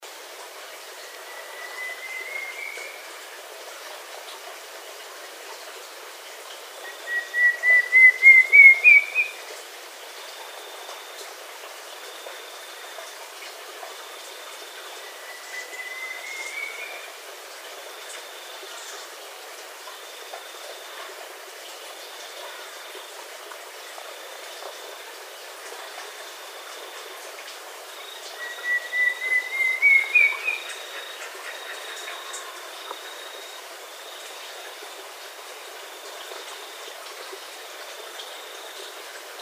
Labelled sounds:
Speckle-breasted Antpitta (Cryptopezus nattereri)
- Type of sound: song
- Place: Pousada Estância do Cambará, Cambará do Sul, Rio Grande do Sul, Brazil
- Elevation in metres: 1000
- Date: 2015-05-03 16:20